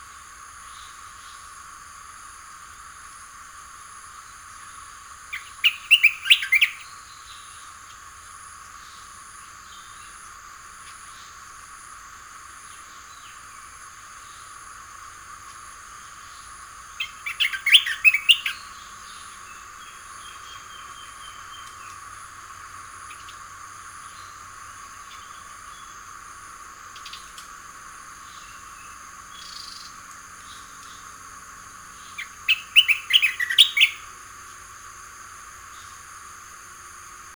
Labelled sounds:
Olive-winged Bulbul (Pycnonotus plumosus)